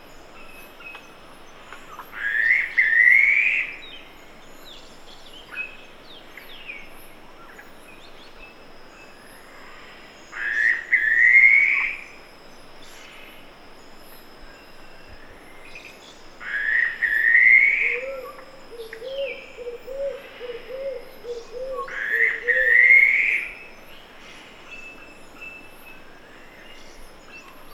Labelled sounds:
Black-faced Pitta (Pitta anerythra)
- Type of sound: song